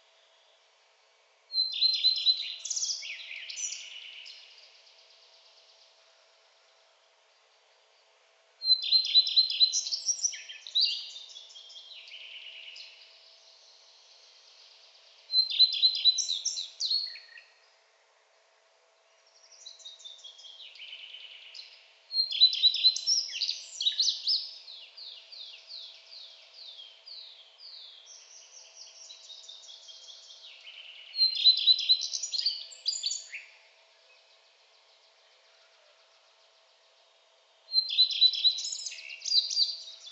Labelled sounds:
Common Redstart (Phoenicurus phoenicurus)
- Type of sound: song